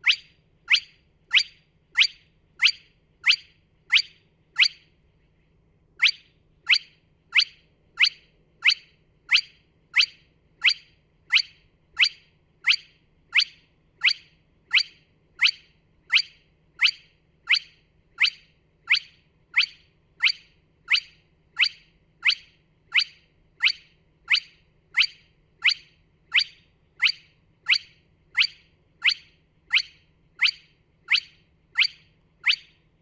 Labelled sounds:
Spotted Crake (Porzana porzana)
- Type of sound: song